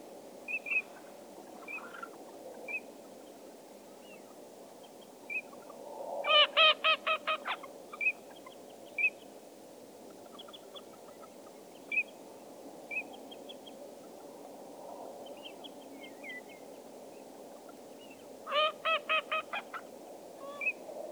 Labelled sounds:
Eurasian Teal (Anas crecca)
- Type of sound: call
- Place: Brånsjön, Vännäs, Västerbotten County, Sweden
- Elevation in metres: 70
- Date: 2017-05-06 21:00